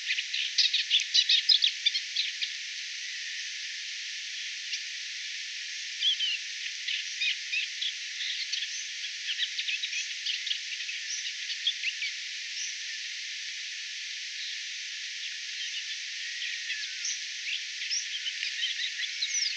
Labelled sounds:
Moustached Warbler (Acrocephalus melanopogon)
- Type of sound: song